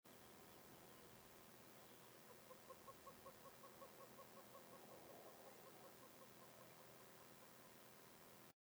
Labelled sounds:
Greater Roadrunner (Geococcyx californianus)
- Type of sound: call
- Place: San Bernardino National Wildlife Refuge, Cochise County, Arizona, United States
- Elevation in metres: 1100
- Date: 2010-03-30 07:29
- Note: not seen, ID presumed but not rock solid; a longer series than normal for this type of call; first of two recordings of this call and individual